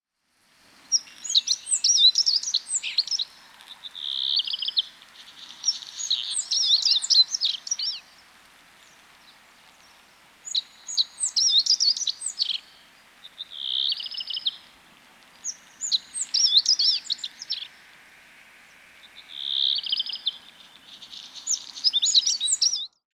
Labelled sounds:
Rock Bunting (Emberiza cia)
- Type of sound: song
- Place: Serranía de Ronda (near Parauta), Málaga, Andalucía, Spain
- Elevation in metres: 1300
- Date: 2016-03-25 08:30